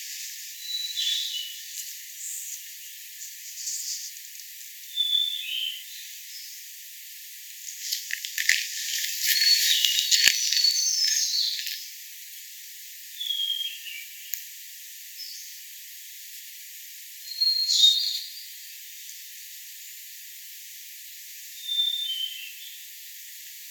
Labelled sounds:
Hermit Thrush (Catharus guttatus)
- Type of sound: song
- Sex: male
- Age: adult
- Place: Dora Ridge Road, Dora, Coos County, Oregon, United States
- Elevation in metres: 190
- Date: 2021-07-06 11:32